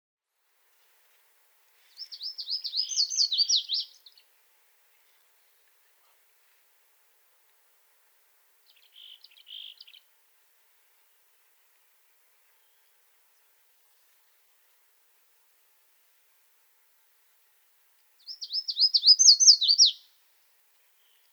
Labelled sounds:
Red-faced Warbler (Cardellina rubrifrons)
- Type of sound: song
- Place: Rustler Park/Barfoot Park Junction, Chiricahua Mtns, Arizona, United States
- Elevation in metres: 2600
- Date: 2013-05-01 11:54